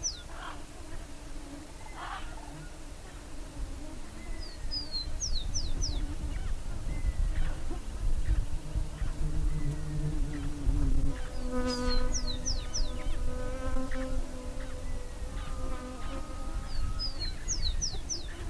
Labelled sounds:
Rufous-collared Sparrow (Zonotrichia capensis)